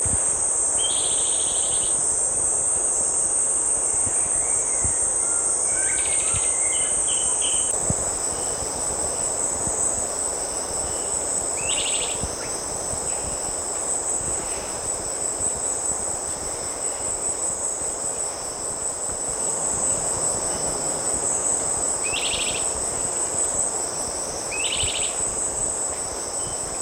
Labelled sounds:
Bran-colored Flycatcher (Myiophobus fasciatus)
- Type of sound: song
- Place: Manu Amazonia Lodge, Cuzco, Peru
- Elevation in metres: 200
- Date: 1995-06-29 16:00
- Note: ID certainty 100%. (Archiv. tape 29 side B track 18 seq. A)